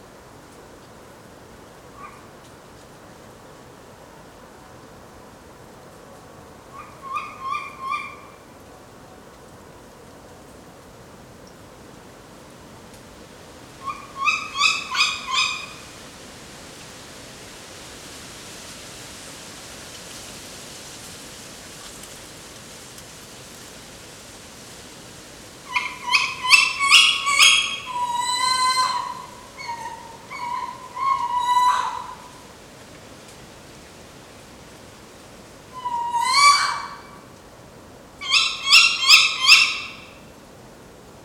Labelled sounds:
Tawny Owl (Strix aluco)
- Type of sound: call, subsong
- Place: tuin Guus, Laplacestraat Amsterdam, Netherlands
- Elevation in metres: 0
- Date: 2021-10-15 03:19